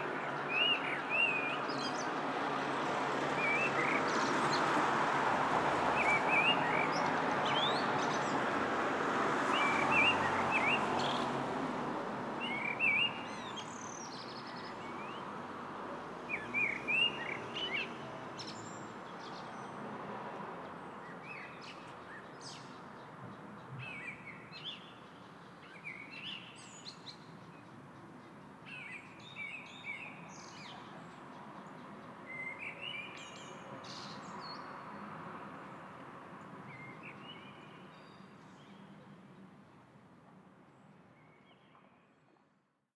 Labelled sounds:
Common Blackbird (Turdus merula)
- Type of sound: song